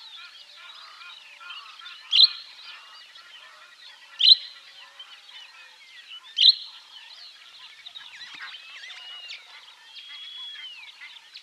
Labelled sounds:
Cape Sparrow (Passer melanurus)
- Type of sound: call